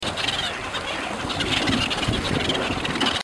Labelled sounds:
Cape Petrel (Daption capense)
- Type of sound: call
- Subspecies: australe
- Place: Kaikoura, Kaikoura District, Canterbury, New Zealand
- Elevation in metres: 10
- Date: 2011-08-20 09:00
- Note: A group of birds following a boat and feeding